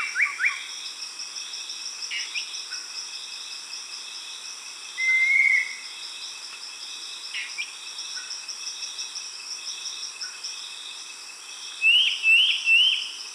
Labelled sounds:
Lawrence's Thrush (Turdus lawrencii)
- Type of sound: song